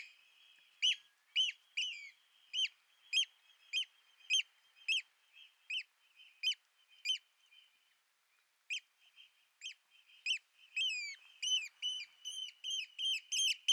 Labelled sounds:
Eurasian Oystercatcher (Haematopus ostralegus)
- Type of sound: alarm call